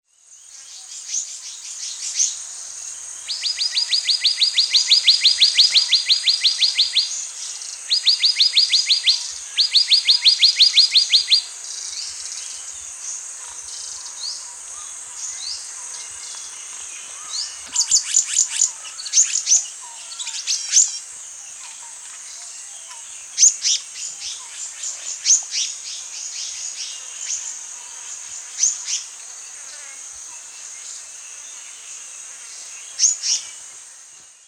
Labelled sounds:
Black-naped Monarch (Hypothymis azurea)
- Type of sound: song
- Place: Cambodia Chhep, Cambodia
- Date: 2002-03-13